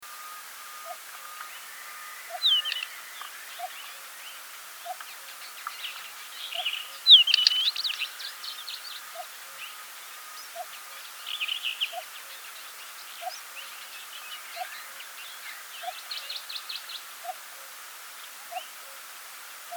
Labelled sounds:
Northern Wheatear (Oenanthe oenanthe)
- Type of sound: song
- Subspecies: libanotica
- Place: Baga Bogt, Baruunbayan-Ulaan, Övörkhangai, Mongolia
- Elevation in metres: 2500
- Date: 2017-05-27 07:25
- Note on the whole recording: Same bird as XC412088